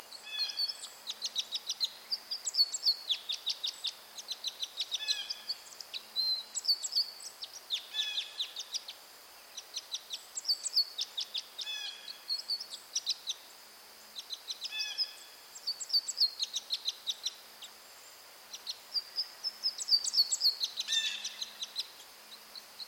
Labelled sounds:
Red Crossbill (Loxia curvirostra)
- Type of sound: call, song
- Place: Muller Hill Rd, Muller Hill State Forest, Madison County, New York, United States
- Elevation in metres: 600
- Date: 2006-08-06 08:00